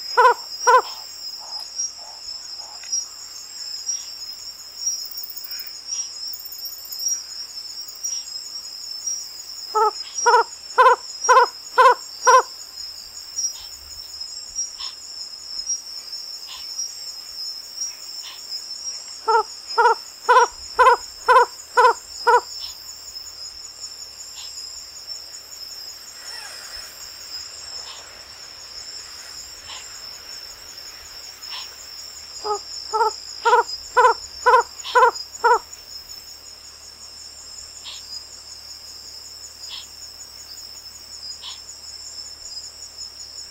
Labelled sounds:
Torotoroka Scops Owl (Otus madagascariensis)
- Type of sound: song